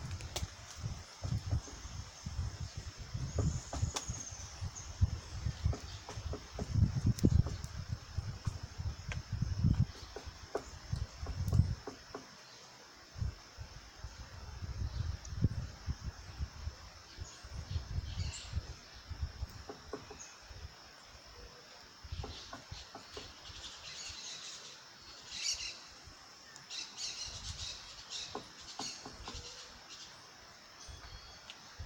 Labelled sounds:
Lineated Woodpecker (Dryocopus lineatus)
- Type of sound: pecking a dry branch while searching for food